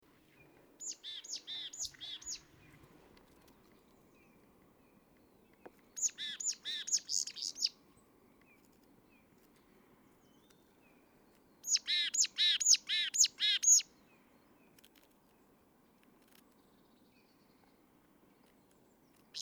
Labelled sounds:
Willow Tit (Poecile montanus)
- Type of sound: song
- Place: Brumunddal, Langodden, Furnesfjorden, Norway
- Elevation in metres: 120
- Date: 2022-02-06 11:53